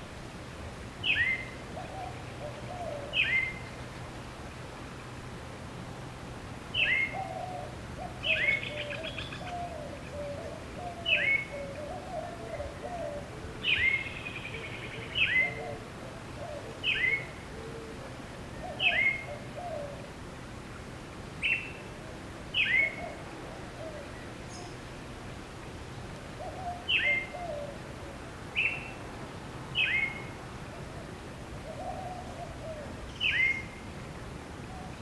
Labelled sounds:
Red-legged Thrush (Turdus plumbeus)
- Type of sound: song